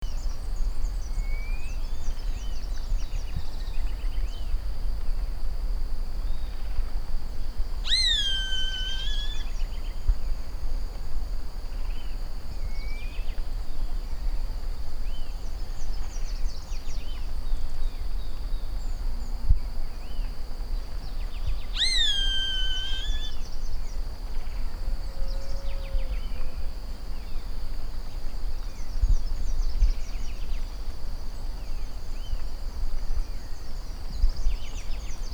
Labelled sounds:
Roadside Hawk (Rupornis magnirostris)
- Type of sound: song
- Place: Distrito Metropolitano de Quito, Pichincha, Parroquia Nanegalito, Nueva Granada, Hacienda Los Yumbos, Ecuador
- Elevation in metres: 1600
- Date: 2021-01-30 06:38